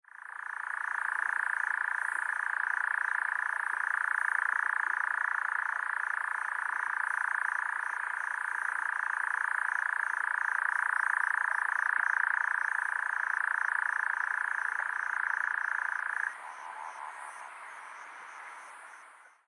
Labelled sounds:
Rufous-cheeked Nightjar (Caprimulgus rufigena)
- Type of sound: song
- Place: Bushwillow Estate, Vaalkop Dam Nature Reserve, near Beestekraal, North West, South Africa
- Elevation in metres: 1000
- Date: 2016-01-02 20:00
- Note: A rather distant recording of a bird churring continuously from the open sandy/rocky shore of Vaalkop Dam. Song ends with an interesting "chugging" sound